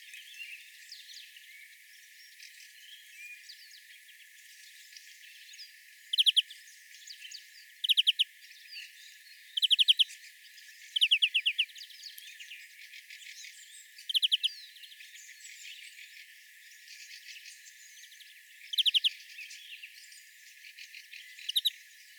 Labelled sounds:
European Greenfinch (Chloris chloris)
- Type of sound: call